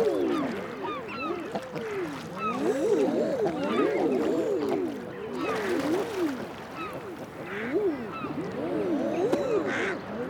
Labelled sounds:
Common Eider (Somateria mollissima)
- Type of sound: call